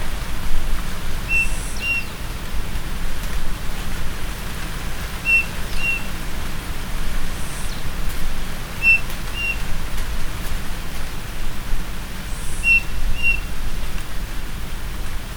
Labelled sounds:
Striped Cuckoo (Tapera naevia)
- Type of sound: song